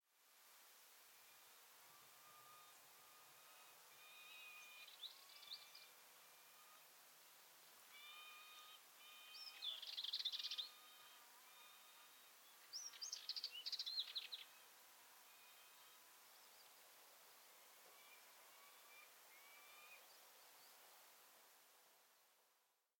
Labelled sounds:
Peregrine Falcon (Falco peregrinus)
- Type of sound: call
- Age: adult
- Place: Canedo, Ribeira de Pena, Vila Real, Portugal
- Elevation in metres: 800
- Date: 2021-04-27 10:00